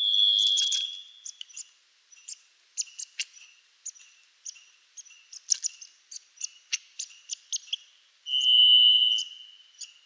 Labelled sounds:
Varied Thrush (Ixoreus naevius)
- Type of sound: song